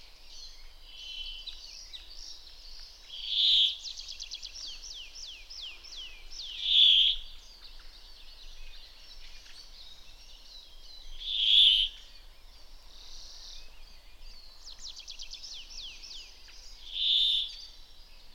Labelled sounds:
Brambling (Fringilla montifringilla)
- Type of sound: song